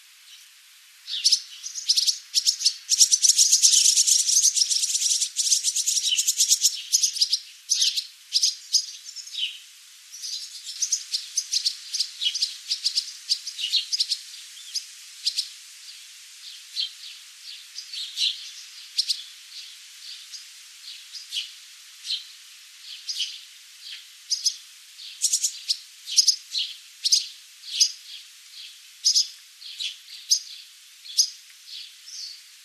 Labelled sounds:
Barn Swallow (Hirundo rustica)